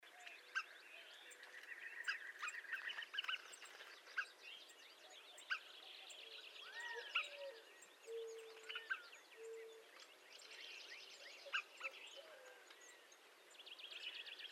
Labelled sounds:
Canyon Towhee (Melozone fusca)
- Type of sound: call, interaction calls
- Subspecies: mesoleuca
- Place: Portal, Arizona, United States
- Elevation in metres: 1400
- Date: 2015-05-12 05:17